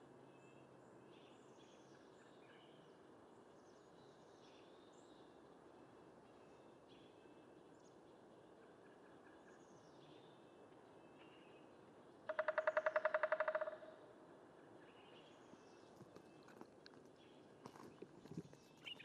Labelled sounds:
American Three-toed Woodpecker (Picoides dorsalis)
- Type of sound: drumming